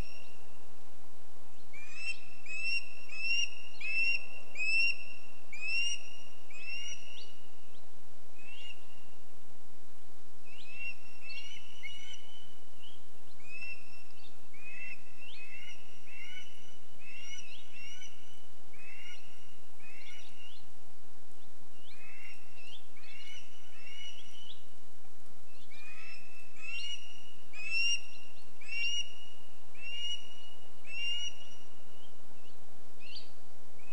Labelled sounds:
Western Osprey (Pandion haliaetus)
- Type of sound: call